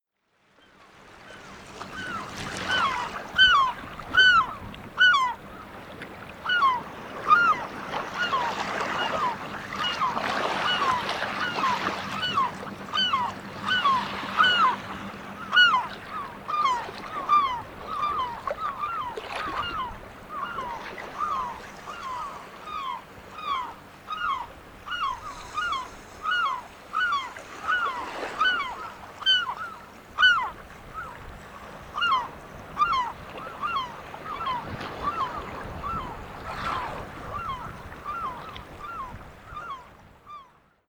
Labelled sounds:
European Herring Gull (Larus argentatus)
- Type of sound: call
- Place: Le Petit Vieil, Noirmoutier-en-l'Île, Vendée, Pays de la Loire, France
- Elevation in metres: 0
- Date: 2016-07-25 10:15